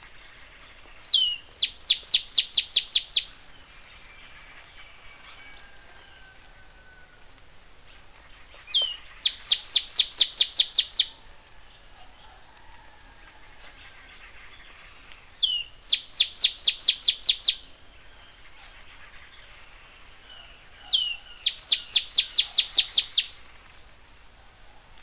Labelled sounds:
Green-backed Sparrow (Arremonops chloronotus)
- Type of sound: song
- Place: Coba, Quintana Roo, Mexico
- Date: 1998-11-16 09:00
- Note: ID certainty 90%. (Archiv. tape 70 side A track 11 seq. A)